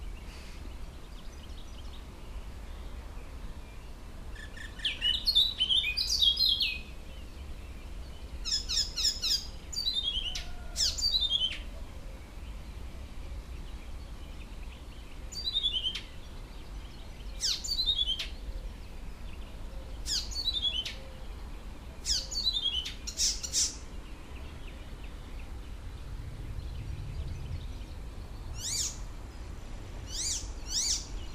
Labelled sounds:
Icterine Warbler (Hippolais icterina)
- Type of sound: song